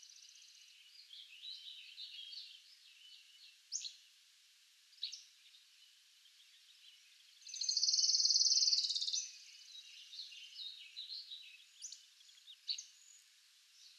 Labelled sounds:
Orange-crowned Warbler (Leiothlypis celata)
- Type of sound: song